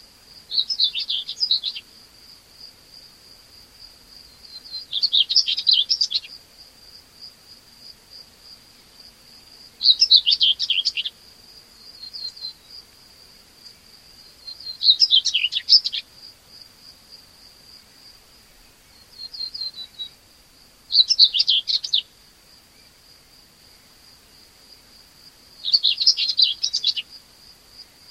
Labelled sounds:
Common Whitethroat (Curruca communis)
- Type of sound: song